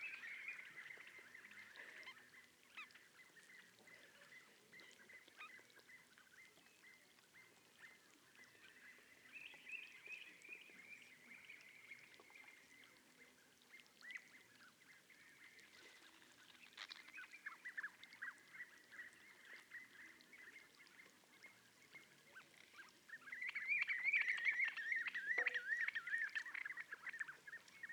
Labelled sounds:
Common Ringed Plover (Charadrius hiaticula)